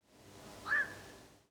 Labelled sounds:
Black-crowned Night Heron (Nycticorax nycticorax)
- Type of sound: nocturnal flight call
- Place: Cordes-sur-Ciel, Tarn, Occitanie, France
- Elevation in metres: 280
- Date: 2021-08-17 04:25
- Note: High-pass filtered (500Hz, 6dB). dc-r302 + em272 clippy xlr + 30cm parabola